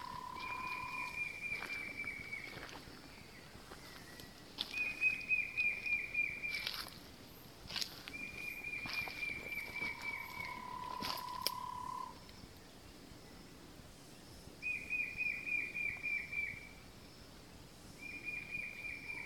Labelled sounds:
White-breasted Tapaculo (Eleoscytalopus indigoticus)
- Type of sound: song